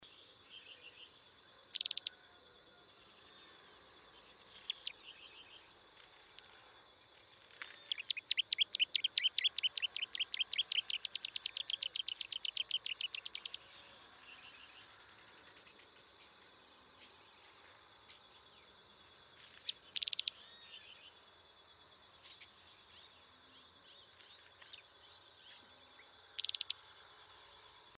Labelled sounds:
White-crested Tyrannulet (Serpophaga subcristata)
- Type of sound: song
- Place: Barra do Quaraí, Brazil
- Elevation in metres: 70
- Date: 2004-08-27 08:47
- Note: espinilho parkland - same individual as in XC344505